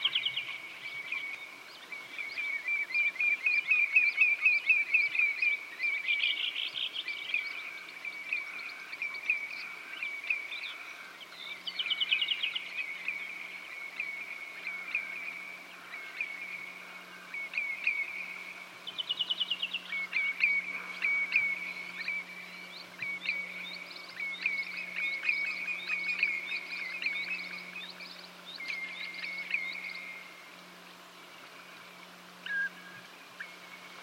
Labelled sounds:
Eurasian Curlew (Numenius arquata)
- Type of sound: Song